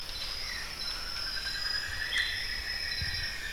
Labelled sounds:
Greyish Mourner (Rhytipterna simplex)
- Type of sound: song
- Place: Rio Cristalino Jungle Lodge, Mato Grosso, Brazil
- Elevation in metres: 200
- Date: 2005-07-22 06:45